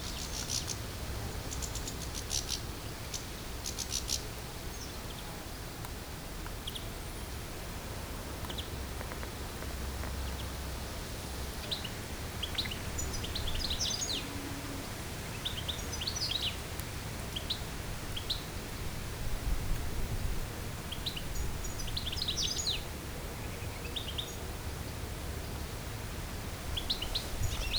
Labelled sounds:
European Goldfinch (Carduelis carduelis)